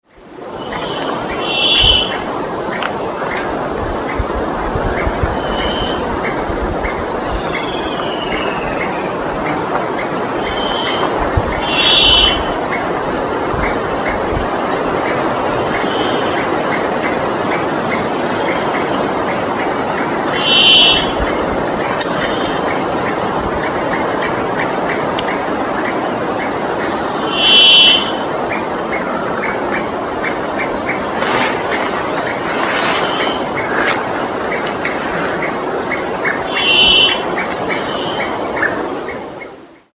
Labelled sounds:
Brambling (Fringilla montifringilla)
- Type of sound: song
- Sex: male
- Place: Yelizovsky District, Kamchatka Krai, Russian Federation
- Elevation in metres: 480
- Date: 2019-07-04 14:00